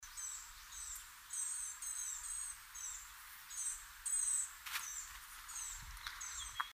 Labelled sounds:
Blue-grey Gnatcatcher (Polioptila caerulea)
- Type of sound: call
- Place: Hardin, Marshall County, Kentucky, United States
- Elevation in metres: 110
- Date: 2016-04-26 10:30